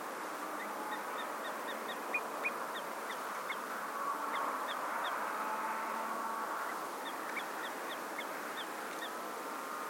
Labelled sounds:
Eurasian Dotterel (Charadrius morinellus)
- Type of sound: call
- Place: Kortrijk, West-Vlaanderen, Vlaanderen, Belgium
- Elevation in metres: 50
- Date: 2017-08-25 07:00